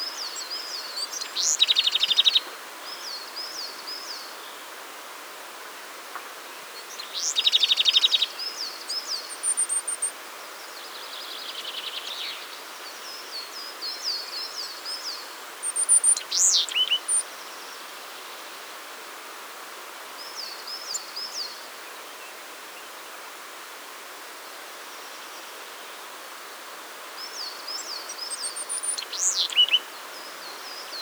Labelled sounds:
Willow Tit (Poecile montanus)